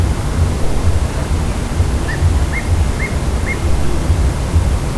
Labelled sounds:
Pied Avocet (Recurvirostra avosetta)
- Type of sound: flight call
- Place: Amersfoort, Amersfoort, Utrecht, Netherlands
- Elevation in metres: 10
- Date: 2019-06-16 01:20